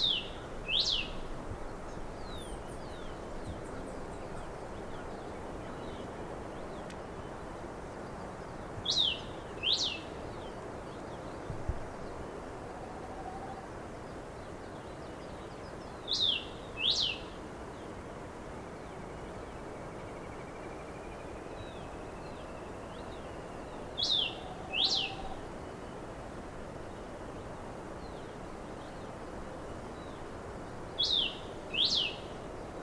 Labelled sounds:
Slaty Brushfinch (Atlapetes schistaceus)